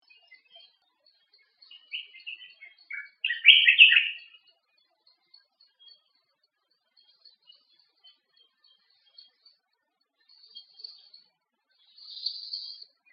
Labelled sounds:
Olive-winged Bulbul (Pycnonotus plumosus)
- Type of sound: song
- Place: Khao Pra Bang Khram, Thailand
- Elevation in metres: 94
- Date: 2012-03-21